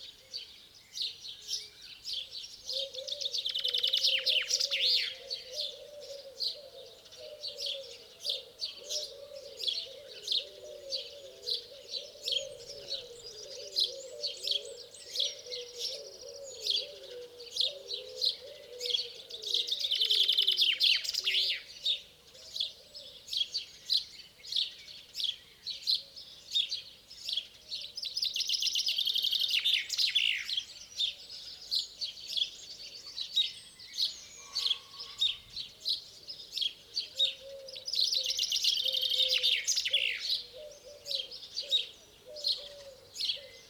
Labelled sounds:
Common Chaffinch (Fringilla coelebs)
- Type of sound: song